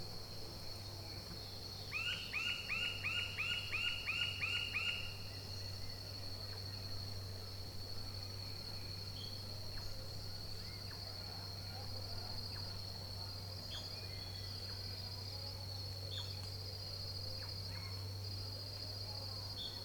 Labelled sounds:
Helmeted Woodpecker (Celeus galeatus)
- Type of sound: song